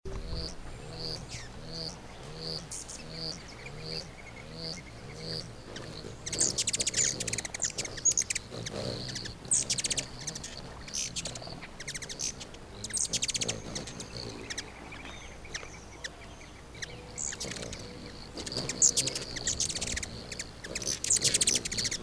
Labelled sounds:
Black-chinned Hummingbird (Archilochus alexandri)
- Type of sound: call
- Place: Portal, Arizona, United States
- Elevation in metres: 1400
- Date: 2013-04-18 16:48
- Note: shuttle display, then interaction calls between male and female birds